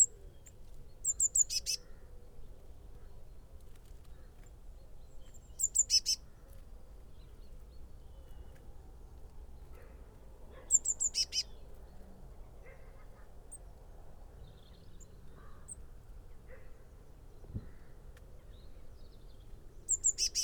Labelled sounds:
Eurasian Blue Tit (Cyanistes caeruleus)